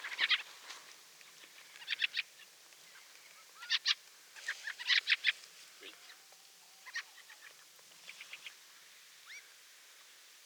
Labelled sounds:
Fieldfare (Turdus pilaris)
- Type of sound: call, flight call
- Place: Arrondissement de Carpentras (near Bédoin), Vaucluse, Provence-Alpes-Côte d'Azur, France
- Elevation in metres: 1800
- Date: 2021-11-20 09:00